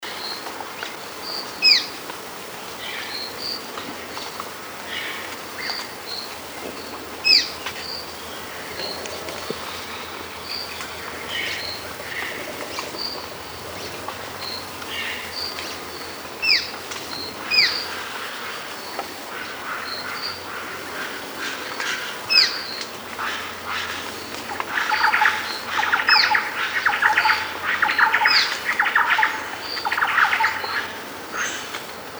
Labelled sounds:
Silvery-flanked Antwren (Myrmotherula luctuosa)
- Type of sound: call
- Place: Reserva Biológica de Sooretama, ES, Brazil
- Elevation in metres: 60
- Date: 1999-04-28 06:15
- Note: humid forest - one of the birds recorded in XC237048